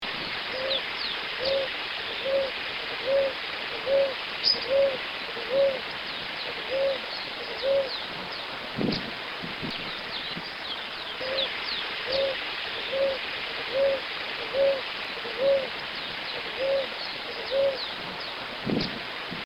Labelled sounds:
Ruddy Ground Dove (Columbina talpacoti)
- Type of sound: song
- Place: Paiva Lake, Mariana MG, Brazil
- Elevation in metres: 730
- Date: 2008-01-19 10:03